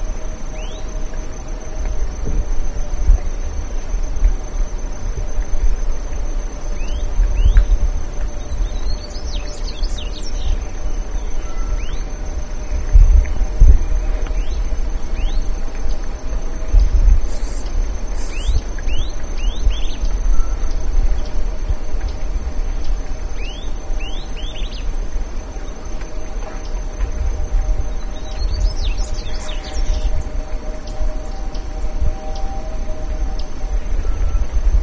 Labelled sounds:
Long-tailed Tyrant (Colonia colonus)
- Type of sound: song